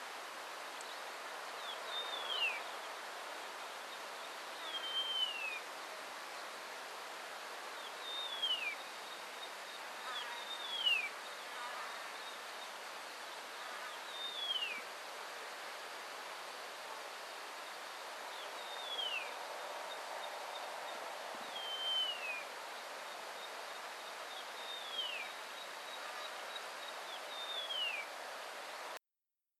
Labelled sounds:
Eastern Long-billed Lark (Certhilauda semitorquata)
- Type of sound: song
- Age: adult
- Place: Makana Local Municipality, Western District, Eastern Cape, South Africa
- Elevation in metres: 440
- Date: 2020-02-11 11:00
- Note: Bird a bit distant but calling from open vegetation with a few scattered trees in mid summer